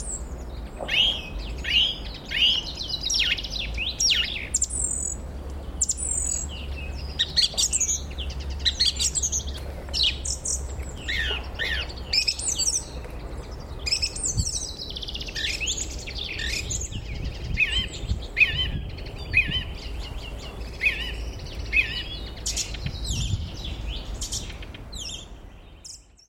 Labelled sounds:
Song Thrush (Turdus philomelos)
- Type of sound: song